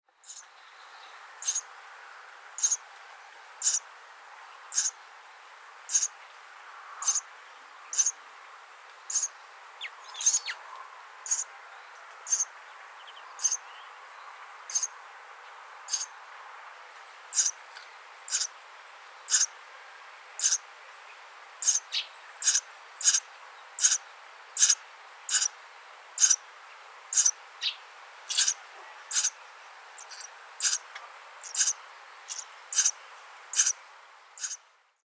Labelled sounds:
Eurasian Tree Sparrow (Passer montanus)
- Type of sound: begging call
- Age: nestling
- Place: Mława, mławski, mazowieckie, Poland
- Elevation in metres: 140
- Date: 2015-07-18 10:00
- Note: Begging call from the hollow tree